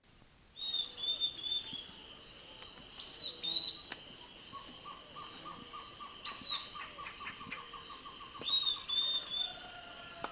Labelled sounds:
Southern Beardless Tyrannulet (Camptostoma obsoletum)